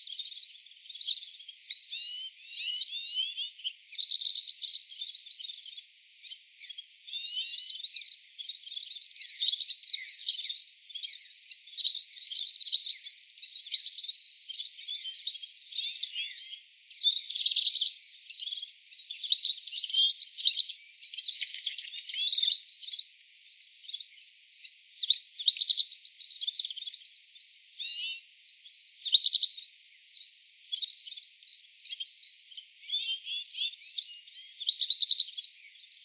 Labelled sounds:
Red-fronted Serin (Serinus pusillus)